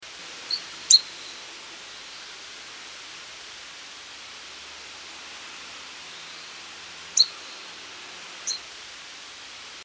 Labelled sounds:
Forest Wagtail (Dendronanthus indicus)
- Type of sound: call
- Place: Victoria Park, Nuwara Eliya, Central Province, Sri Lanka
- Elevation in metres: 1900
- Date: 2014-12-17